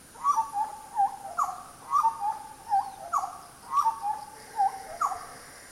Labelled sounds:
Large Scimitar Babbler (Erythrogenys hypoleucos)
- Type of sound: call
- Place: Kaeng Krachan National Park, KM 26-29, Phetchaburi, Thailand
- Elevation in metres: 900
- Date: 2013-12-11 12:00